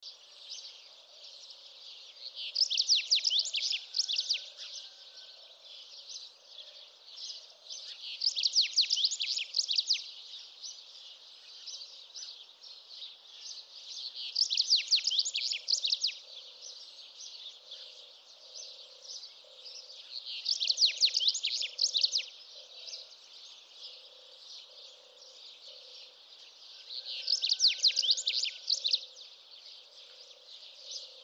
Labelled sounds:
House Bunting (Emberiza sahari)
- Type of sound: song
- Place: Oued Massa, Morocco
- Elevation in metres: 20
- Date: 1993-05-06 06:30